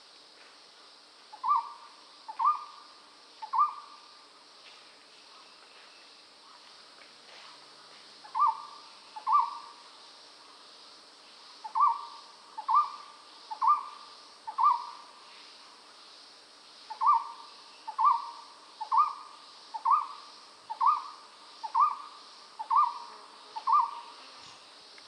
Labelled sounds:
Golden-throated Barbet (Psilopogon franklinii)
- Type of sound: song
- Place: KM38 Roadside, Doi Inthanon National Park, Thailand
- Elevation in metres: 1700
- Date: 2020-02-19 16:00